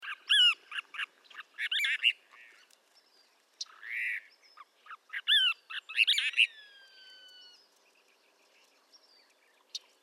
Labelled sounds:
Cassin's Kingbird (Tyrannus vociferans)
- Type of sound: call, dawn song
- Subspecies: vociferans
- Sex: male, uncertain
- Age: adult, uncertain
- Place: San Bernardino National Wildlife Refuge, Cochise County, Arizona, United States
- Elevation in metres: 1100
- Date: 2019-09-29 07:01
- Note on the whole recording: about four birds perched on 1 m shrubs on open flats, being very vocal, including dawn song like vocalizations; probably birds finishing up moult (moult migrants in all likelihood, although some also breed here); includes a particularly interesting series after 3:38 to 4:04